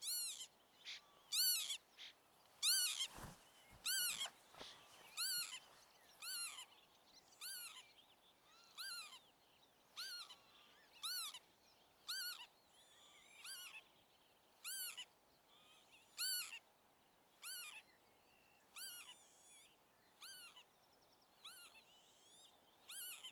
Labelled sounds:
Northern Lapwing (Vanellus vanellus)